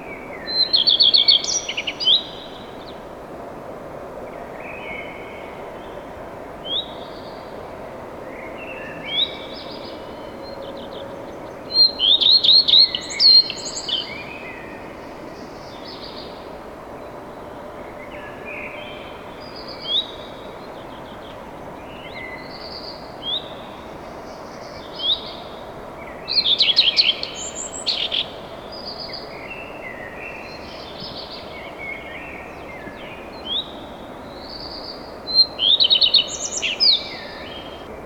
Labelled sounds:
Common Redstart (Phoenicurus phoenicurus)
- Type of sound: song